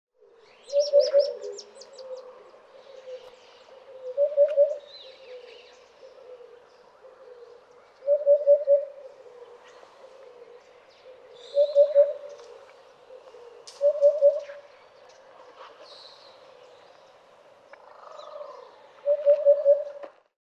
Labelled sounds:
Eurasian Hoopoe (Upupa epops)
- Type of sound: song
- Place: Simbo resort, Lake Langano, Ethiopia
- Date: 2015-12-08 8:00